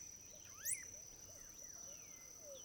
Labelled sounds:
Smooth-billed Ani (Crotophaga ani)
- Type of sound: call
- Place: Manu, Manu, Madre de Dios, Peru
- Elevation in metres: 500
- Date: 2017-10-24 05:30